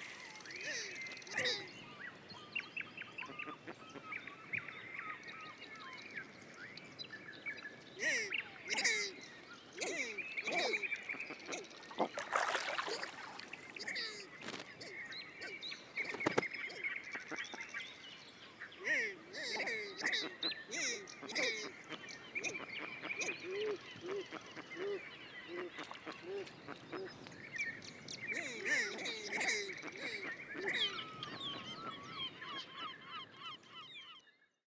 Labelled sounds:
Red-breasted Merganser (Mergus serrator)
- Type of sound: song